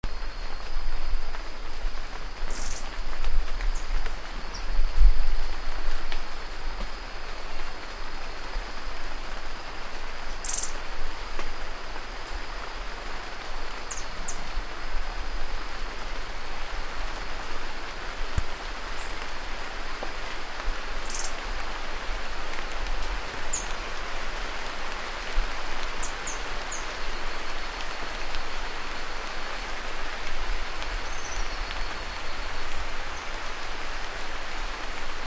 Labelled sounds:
Foothill Stipplethroat (Epinecrophylla spodionota)
- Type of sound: song
- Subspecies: spodionota
- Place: Wildsumaco, 5km NW Guagua Sumaco, Napo, Ecuador
- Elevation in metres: 1450
- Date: 2007-12-22 11:15
- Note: similar to cut #4 Birds of E Ecuador Foothils, Lysinger et al